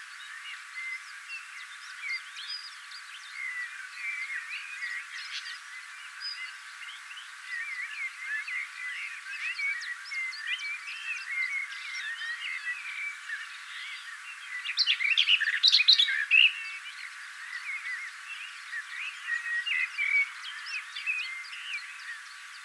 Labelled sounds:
Barred Warbler (Curruca nisoria)